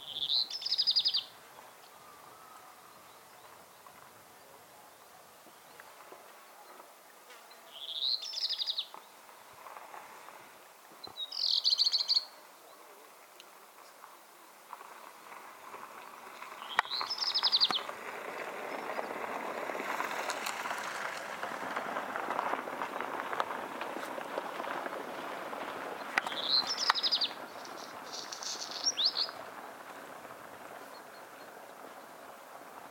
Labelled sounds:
Black Redstart (Phoenicurus ochruros)
- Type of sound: song